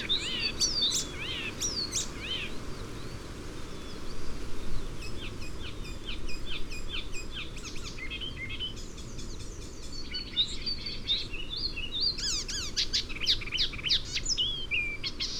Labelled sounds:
Icterine Warbler (Hippolais icterina)
- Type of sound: song